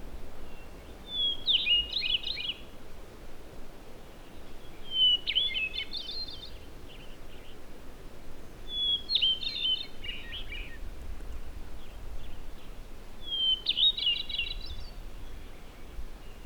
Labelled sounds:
Hermit Thrush (Catharus guttatus)
- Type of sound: song